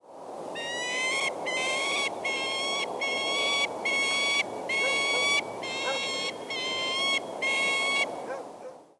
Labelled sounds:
Peregrine Falcon (Falco peregrinus)
- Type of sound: alarm call
- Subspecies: brookei
- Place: Table de Jugurtha, Qalat-As-Sanan, El Kef, Tunisia
- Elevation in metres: 1200
- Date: 2016-02-22 13:10